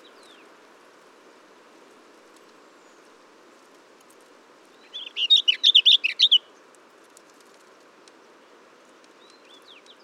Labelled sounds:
Lesser Whitethroat (Curruca curruca)
- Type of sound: song